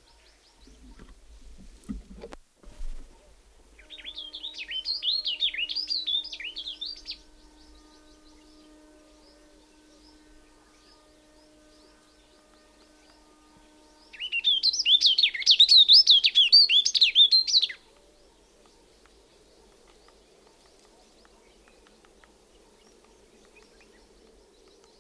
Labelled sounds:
Rufous-vented Grass Babbler (Laticilla burnesii)
- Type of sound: song